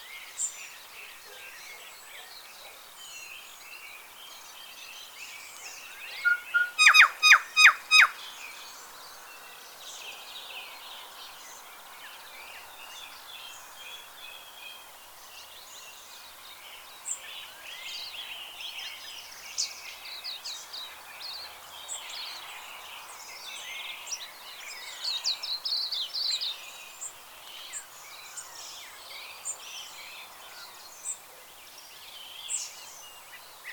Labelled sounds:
Tui (Prosthemadera novaeseelandiae)
- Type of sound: song